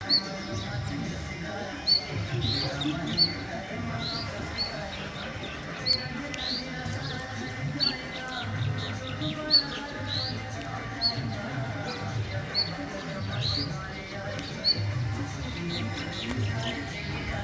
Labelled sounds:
Grey Bush Chat (Saxicola ferreus)
- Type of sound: alarm call
- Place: Gair Banelia, Nainital, Uttarakhand, India
- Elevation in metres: 1400
- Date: 2018-10-17 07:30
- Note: Alarm call of a female. The bird was on a power line, strutting and flipping its tail up and down, watching me film it, calling persistently